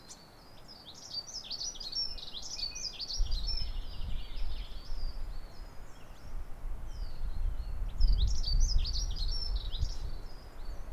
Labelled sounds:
Dunnock (Prunella modularis)
- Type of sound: song
- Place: Kinloch, Isle of Rum, Scotland, United Kingdom
- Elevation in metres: 10
- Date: 2021-03-20 06:55